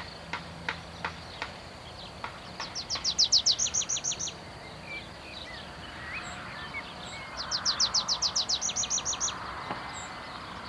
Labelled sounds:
Tree Pipit (Anthus trivialis)
- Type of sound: song